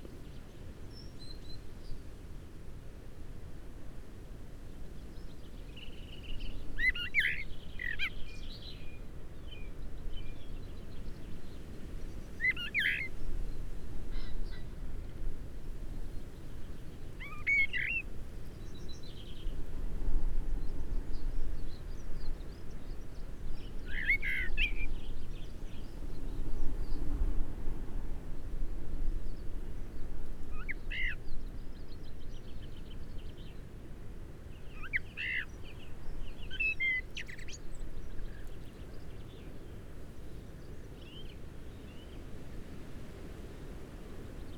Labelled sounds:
Common Blackbird (Turdus merula)
- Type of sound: song